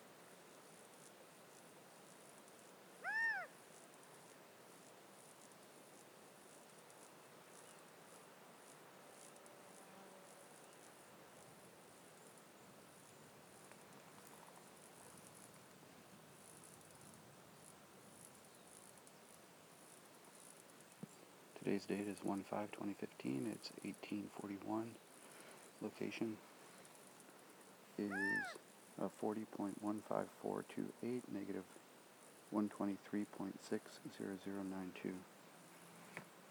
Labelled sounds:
California Quail (Callipepla californica)